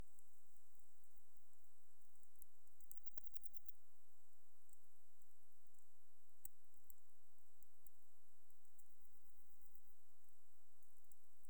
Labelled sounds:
Sickle-bearing Bush-cricket (Phaneroptera falcata)
- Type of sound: calling song
- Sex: male
- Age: adult
- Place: Molenhoek, Mulderskop, Netherlands
- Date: 2018-09-16 17:59